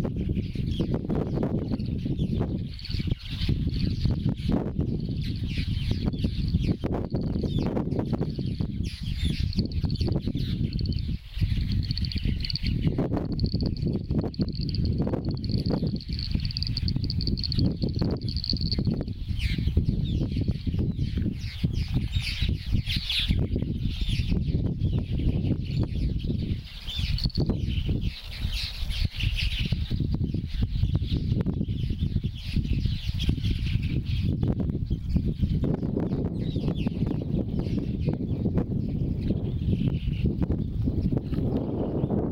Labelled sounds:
South African Cliff Swallow (Petrochelidon spilodera)
- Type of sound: call